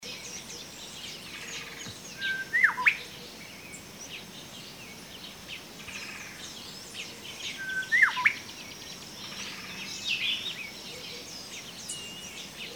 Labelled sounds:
Whiskered Wren (Pheugopedius mystacalis)
- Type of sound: song
- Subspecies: mystacalis
- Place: Pichincha: Río Guaycuyacu, Ecuador
- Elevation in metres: 510
- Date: 2015-02-16 06:48